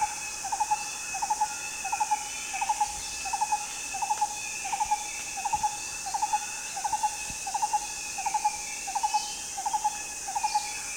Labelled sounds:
Green-eared Barbet (Psilopogon faiostrictus)
- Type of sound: song